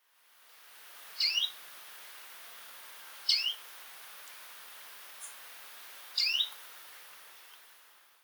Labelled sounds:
Pallas's Leaf Warbler (Phylloscopus proregulus)
- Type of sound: call
- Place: Phou Fa, Phôngsali, Phongsali, Laos
- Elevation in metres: 1600
- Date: 2023-11-25 16:45